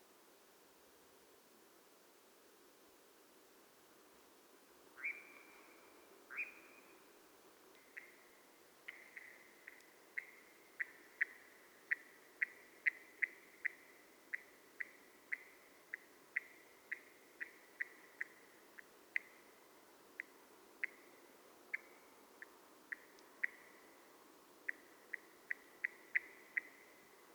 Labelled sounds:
European Nightjar (Caprimulgus europaeus)